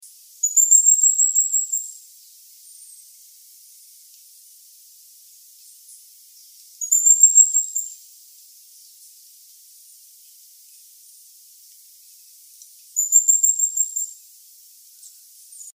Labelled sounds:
Red-banded Fruiteater (Pipreola whitelyi)
- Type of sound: call
- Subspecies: kathleenae
- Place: La Escalera, Bolívar, Venezuela
- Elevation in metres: 1400
- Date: 2009-03-26